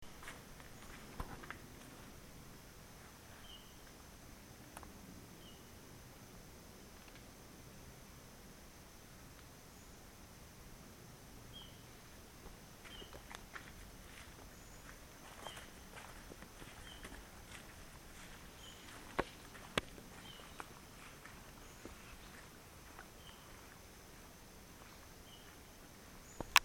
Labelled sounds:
White-breasted Wood Wren (Henicorhina leucosticta)
- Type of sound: call
- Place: Microcuenca La Hondura, Santa Rosa de Copán, Departamento de Copán, Honduras
- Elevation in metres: 1300
- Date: 2017-09-12 10:00